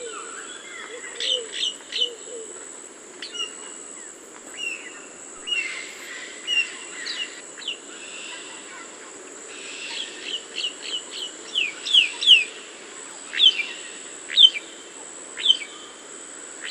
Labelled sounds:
Red-cheeked Parrot (Geoffroyus geoffroyi)
- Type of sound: call